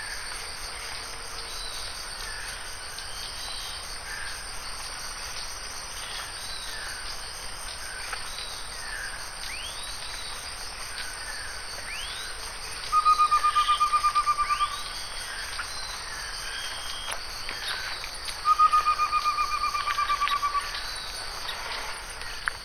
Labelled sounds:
Amazonian Pygmy Owl (Glaucidium hardyi)
- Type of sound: song